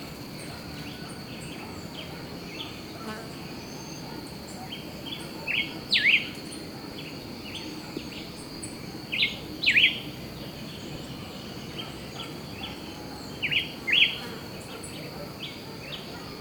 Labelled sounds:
Black-whiskered Vireo (Vireo altiloquus)
- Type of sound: song